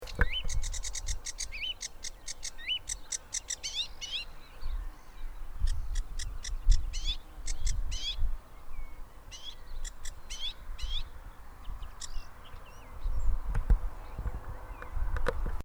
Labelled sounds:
Sedge Warbler (Acrocephalus schoenobaenus)
- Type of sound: song
- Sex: male
- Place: Turnibrae (near Dunrossness), Shetland Islands, Scotland, United Kingdom
- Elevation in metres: 20
- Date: 2019-05-21 09:00
- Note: Song from bird in thicket in garden